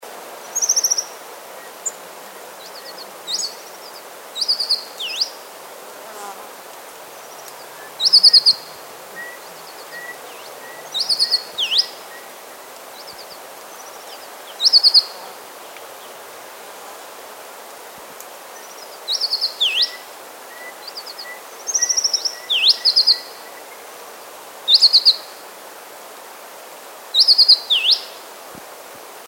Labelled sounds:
Red-hooded Tanager (Piranga rubriceps)
- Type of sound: song
- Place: Parque Nacional Podocarpus, sector Cajanuma, Loja, Ecuador
- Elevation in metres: 2650
- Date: 2001-10-19 09:00